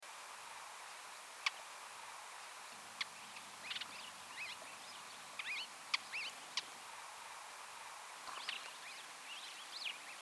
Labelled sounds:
Lark-like Bunting (Emberiza impetuani)
- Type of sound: flight call
- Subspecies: impetuani
- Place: R358 North of Pofadder, South Africa
- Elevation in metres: 700
- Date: 2019-10-26 06:59